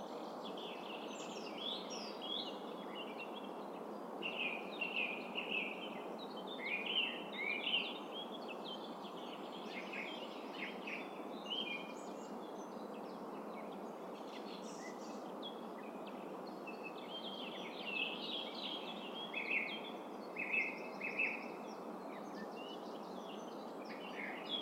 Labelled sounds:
Song Thrush (Turdus philomelos)
- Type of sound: song